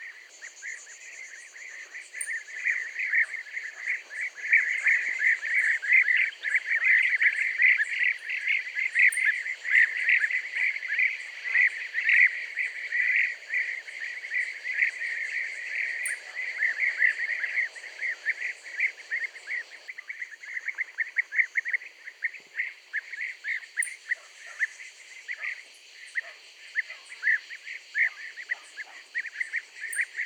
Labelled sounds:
European Bee-eater (Merops apiaster)
- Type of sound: call, flight call
- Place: Générac, Gard, Occitanie, France
- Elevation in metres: 90
- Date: 2017-07-22 20:30